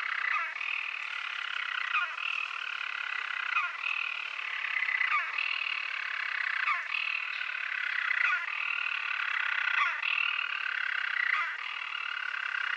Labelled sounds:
European Storm Petrel (Hydrobates pelagicus)